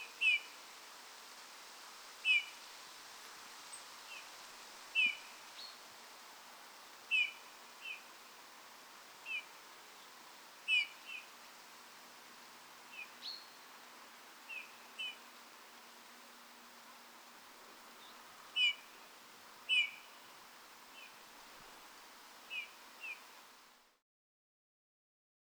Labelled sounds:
Eurasian Bullfinch (Pyrrhula pyrrhula)
- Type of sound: call